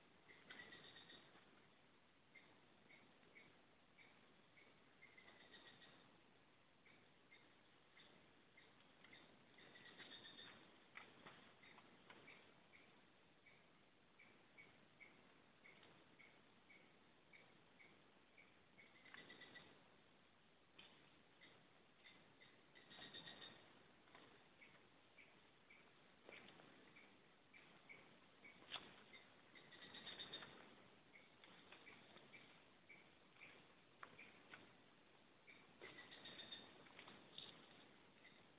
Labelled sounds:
White-eyed Tody-Tyrant (Hemitriccus zosterops)
- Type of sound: call